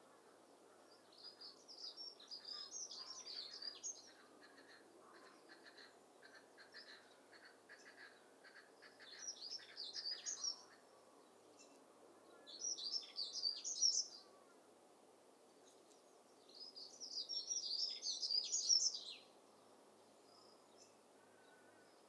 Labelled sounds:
Red-legged Partridge (Alectoris rufa)
- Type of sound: song
- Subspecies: rufa
- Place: Knott End-on-Sea, Fylde, Lancashire, England, United Kingdom
- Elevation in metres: 0
- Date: 2017-03-06 07:52